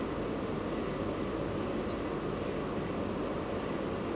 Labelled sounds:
Ortolan Bunting (Emberiza hortulana)
- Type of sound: nocturnal flight call
- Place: Plaça Vila VNG - Catalunya, Spain
- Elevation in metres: 20
- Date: 2024-04-17 05:30